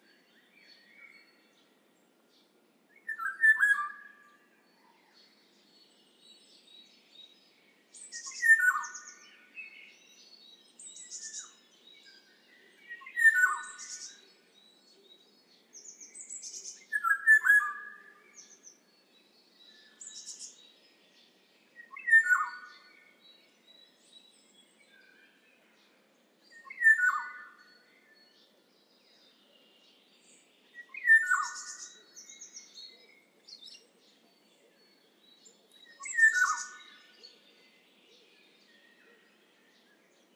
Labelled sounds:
Eurasian Golden Oriole (Oriolus oriolus)
- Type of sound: song
- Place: Oder-Spree (near Storkow (Mark)), Brandenburg, Germany
- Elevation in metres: 40
- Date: 2020-05-26 07:38